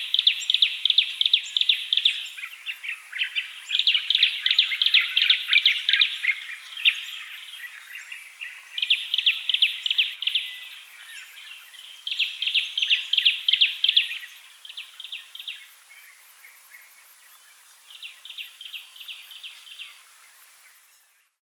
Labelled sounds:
Mountain Masked Apalis (Apalis personata)
- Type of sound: song